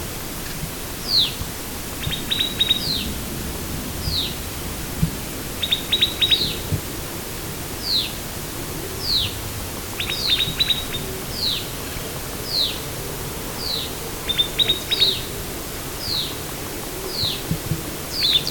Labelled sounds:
Hutton's Vireo (Vireo huttoni)
- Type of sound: song
- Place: Glendora Ridge Road mile 10.4, San Gabriel Mountains, Los Angeles County, California, United States
- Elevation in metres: 1300
- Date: 2018-03-11 14:05
- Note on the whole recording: Recorded at a range of about 70 meters on a forested, north-facing slope. Equipment: Sony PCM-M10 recorder, Sennheiser ME62 microphone, and a Telinga 22 inch parabola. Edits: trimmed and normalized to -3 dB